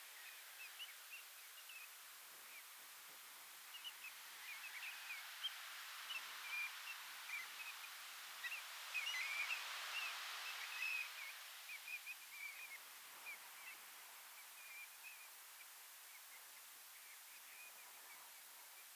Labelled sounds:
European Golden Plover (Pluvialis apricaria)
- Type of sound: flight call
- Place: Arrondissement de Montbard (near Châtillon-sur-Seine), Côte-d'Or, Bourgogne-Franche-Comté, France
- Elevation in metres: 260
- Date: 2024-02-04 14:30
- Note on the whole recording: Flight calls from a large flock